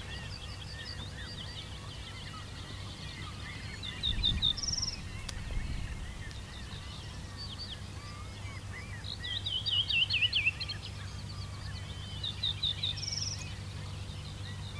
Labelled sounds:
Redwing (Turdus iliacus)
- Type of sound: song